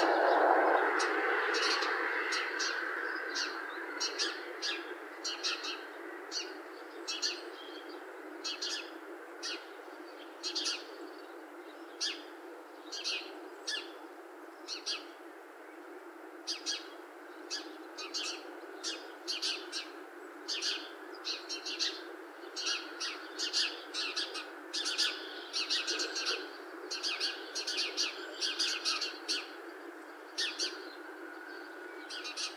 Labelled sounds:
Eurasian Tree Sparrow (Passer montanus)